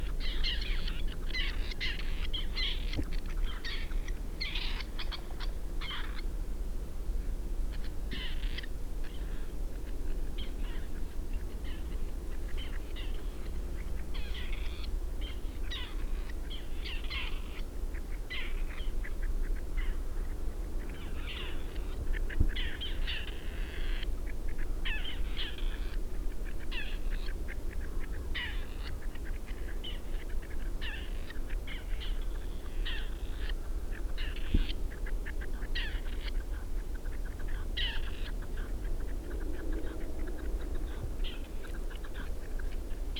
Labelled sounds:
Grey Partridge (Perdix perdix)
- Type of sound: call
- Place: Ryedale (near West Lutton), North Yorkshire, England, United Kingdom
- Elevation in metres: 100
- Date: 2013-03-14 07:23
- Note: Grey partridge calls ... not filtered ... parabolic